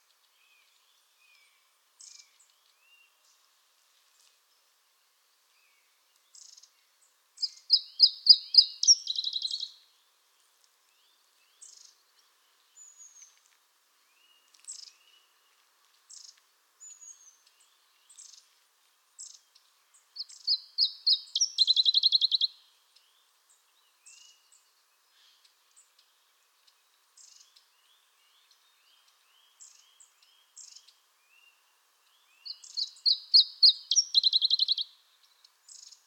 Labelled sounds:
Iberian Chiffchaff (Phylloscopus ibericus)
- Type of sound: song